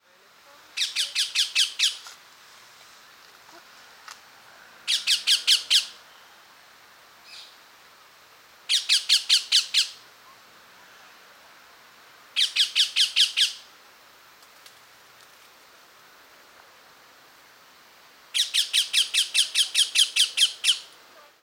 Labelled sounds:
Rose-ringed Parakeet (Psittacula krameri)
- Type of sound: call
- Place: City of Westminster (near London), Greater London, England, United Kingdom
- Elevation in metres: 20
- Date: 2018-06-29 14:00